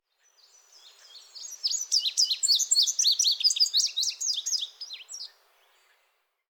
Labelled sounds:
Indigo Bunting (Passerina cyanea)
- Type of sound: song
- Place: Sewanee, Franklin County, Tennessee, United States
- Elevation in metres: 580
- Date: 2007-05-03 07:24